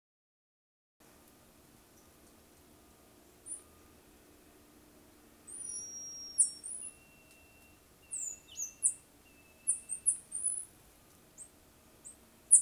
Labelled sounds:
Grey-browed Brushfinch (Arremon assimilis)
- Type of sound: aberrant, call, song
- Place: Tausa, Cundinamarca, Colombia
- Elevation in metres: 2800
- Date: 2020-07-09 10:30